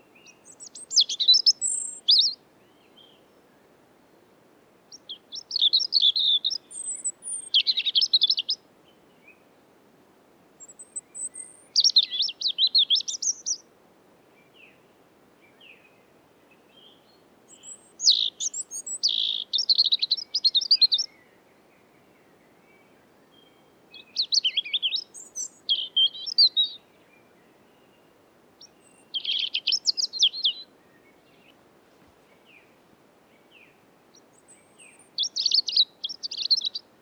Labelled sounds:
European Robin (Erithacus rubecula)
- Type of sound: song